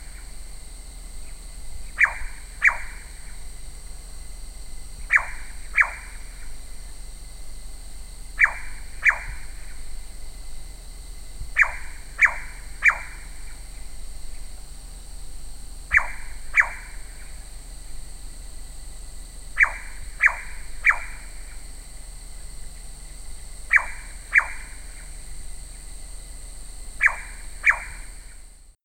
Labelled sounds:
Mees's Nightjar (Caprimulgus meesi)
- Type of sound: song